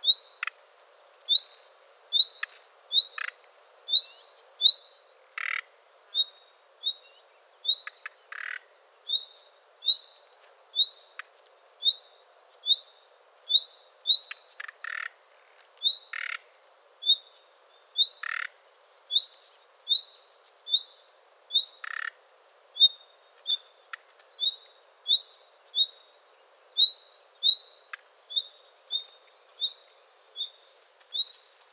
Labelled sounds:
Common Nightingale (Luscinia megarhynchos)